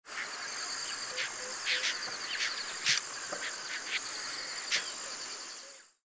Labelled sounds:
Grey-rumped Swallow (Pseudhirundo griseopyga)